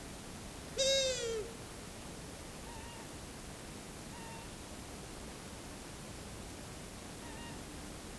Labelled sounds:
Long-eared Owl (Asio otus)
- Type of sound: song
- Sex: female
- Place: Chavenay, Yvelines, Île-de-France, France
- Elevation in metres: 80
- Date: 2020-04-02 03:00